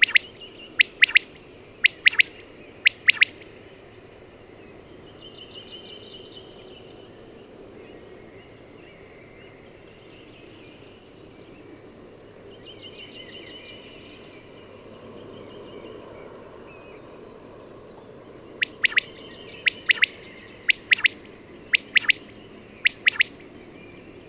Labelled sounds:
Common Quail (Coturnix coturnix)
- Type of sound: song